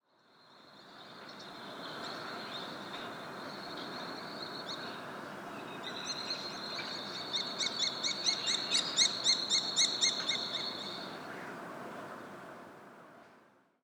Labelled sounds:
Common Kestrel (Falco tinnunculus)
- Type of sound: call, flight call
- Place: Tianlin Community, Shanghai, China
- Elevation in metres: 10
- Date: 2022-11-26 11:17